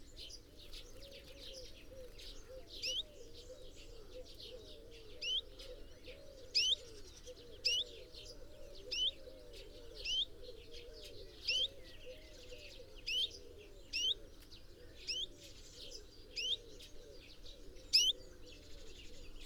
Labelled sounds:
Common Chiffchaff (Phylloscopus collybita)
- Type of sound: call